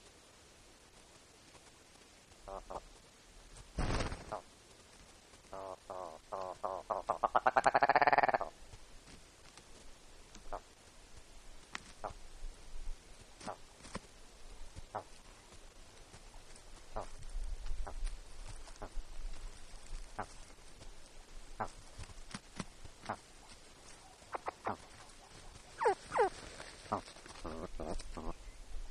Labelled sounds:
Willow Ptarmigan (Lagopus lagopus)
- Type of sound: call